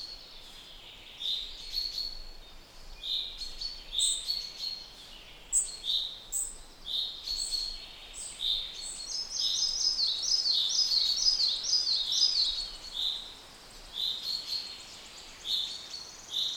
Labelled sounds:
Red-breasted Flycatcher (Ficedula parva)
- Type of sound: song